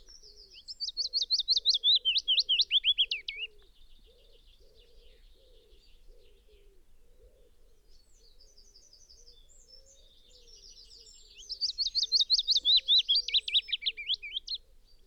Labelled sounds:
Willow Warbler (Phylloscopus trochilus)
- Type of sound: song